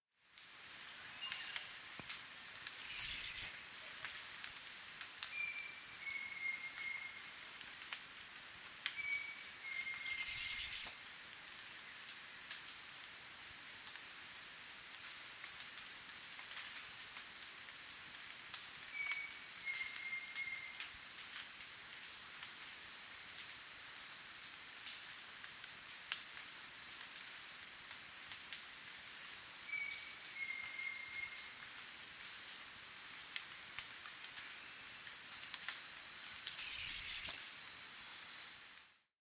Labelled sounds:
Semiplumbeous Hawk (Leucopternis semiplumbeus)
- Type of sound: call
- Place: La Selva CR, Heredia, Costa Rica
- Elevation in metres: 0
- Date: 1991-12-25 08:00
- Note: ID certainty 100%. (Archiv. tape 21 side A track 41 seq. A)